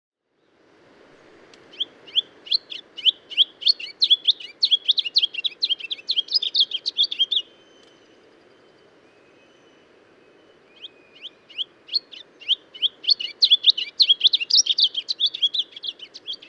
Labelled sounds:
Chiriqui Yellowthroat (Geothlypis chiriquensis)
- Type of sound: song
- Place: Volcán lakes area, Panama
- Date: 2015-03-01 8:00